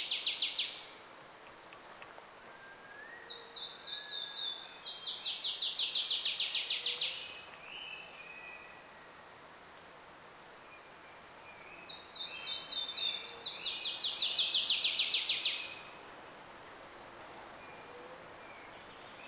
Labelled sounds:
Buff-rumped Warbler (Myiothlypis fulvicauda)
- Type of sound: song